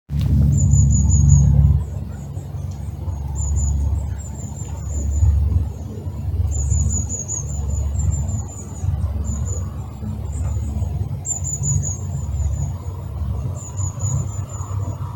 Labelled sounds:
Silver-throated Bushtit (Aegithalos glaucogularis)
- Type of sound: song
- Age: adult
- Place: 大宁水库及其东部永定河废弃河道, Beijing, China
- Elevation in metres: 45
- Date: 2022-02-09 10:44